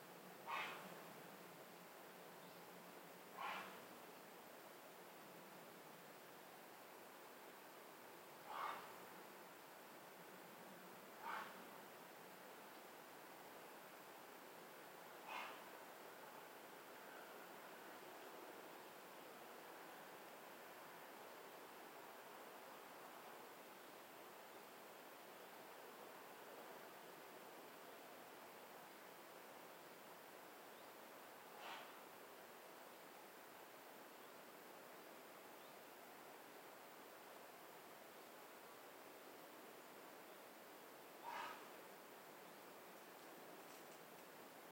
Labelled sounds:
Grey Heron (Ardea cinerea)
- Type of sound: call